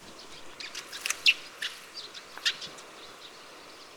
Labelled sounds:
Eurasian Tree Sparrow (Passer montanus)
- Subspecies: montanus